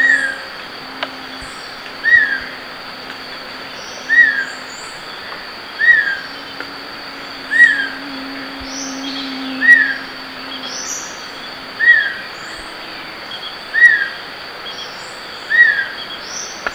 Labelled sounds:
Large-headed Flatbill (Ramphotrigon megacephalum)
- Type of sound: call